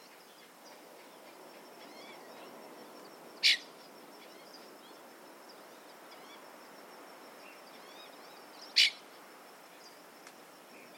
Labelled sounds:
Grey Thrasher (Toxostoma cinereum)
- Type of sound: call